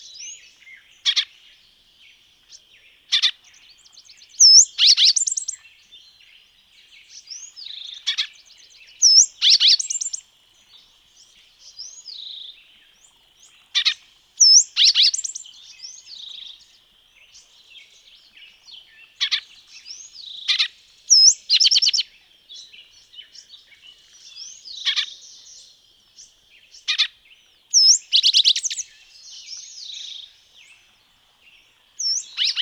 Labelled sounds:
Oaxaca Sparrow (Aimophila notosticta)
- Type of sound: dawn song